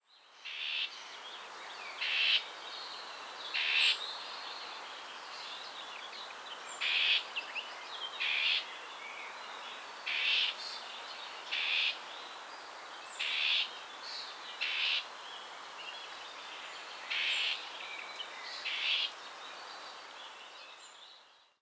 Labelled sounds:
Common Whitethroat (Curruca communis)
- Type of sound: alarm call
- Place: Tychy, Tychy, śląskie, Poland
- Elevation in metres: 260
- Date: 2019-06-13 06:30